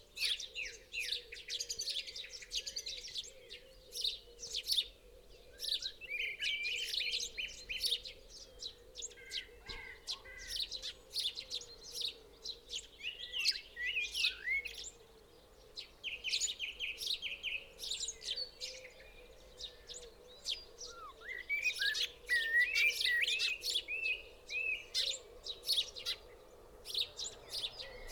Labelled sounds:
House Sparrow (Passer domesticus)
- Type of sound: call